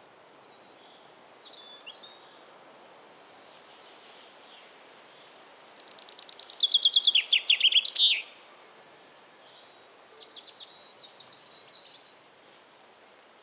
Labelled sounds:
Common Chaffinch (Fringilla coelebs)
- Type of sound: song